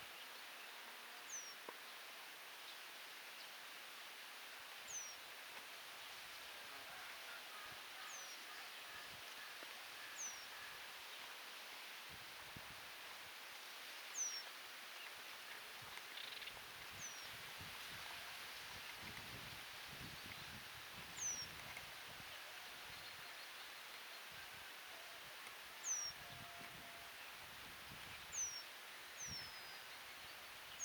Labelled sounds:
Eurasian Penduline Tit (Remiz pendulinus)
- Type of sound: call